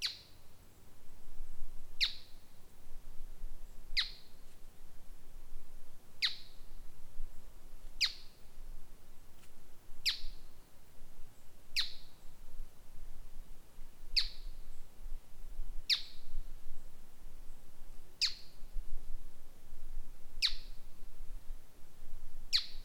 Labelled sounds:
Ash-colored Tapaculo (Myornis senilis)